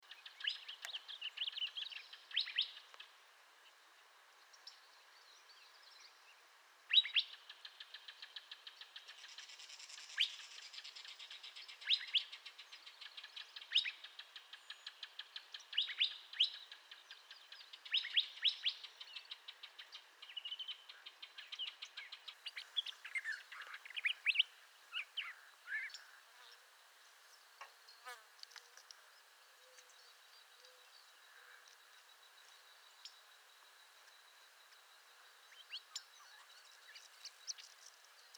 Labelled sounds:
Curve-billed Thrasher (Toxostoma curvirostre)
- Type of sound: call, song
- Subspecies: celsum
- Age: adult
- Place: Leslie Canyon National Wildlife Refuge, Cochise County, Arizona, United States
- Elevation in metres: 1400
- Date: 2022-08-23 07:52
- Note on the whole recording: different from recorded on recent visits, down near the bridge; Chiricahua celsum; interval shortened at 0:22, then a few song phrases and calls while foraging on an agave flower